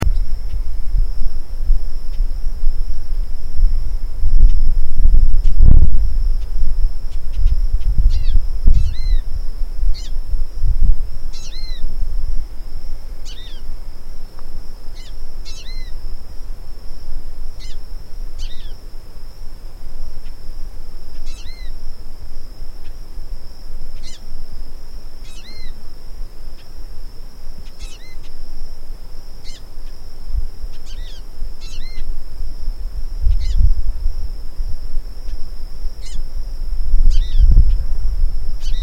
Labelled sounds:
Hooded Siskin (Spinus magellanicus)
- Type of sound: song
- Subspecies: capitalis
- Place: 2km W Perucho near Guayllabamba river, Pichincha Province, Ecuador
- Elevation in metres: 1700
- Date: 2009-05-12 18:15